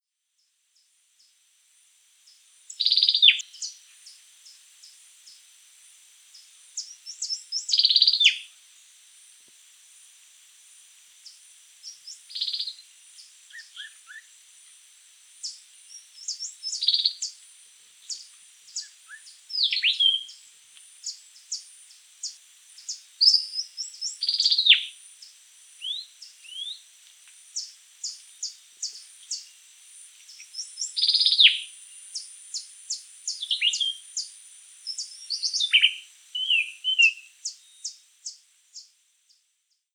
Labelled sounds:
Bay Wren (Cantorchilus nigricapillus)
- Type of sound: song
- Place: Bahía Solano, Chocó, Colombia
- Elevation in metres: 10
- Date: 2022-07-18 16:59